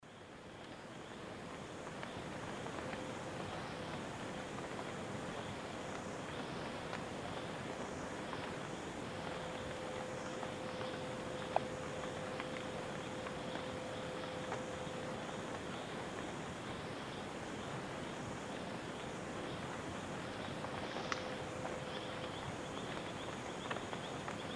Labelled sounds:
Brilliant-thighed Poison Frog (Allobates femoralis)
- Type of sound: kilometer east of Rio Branco ?
- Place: 23 kilometer east of Rio Branco, Brazil
- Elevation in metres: 23
- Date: 1989-12-27 12:42
- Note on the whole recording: The spoken text of Hoogmoed has been pasted behind the sound fragment. ID by Hoogmoed: Epipedobates femoralis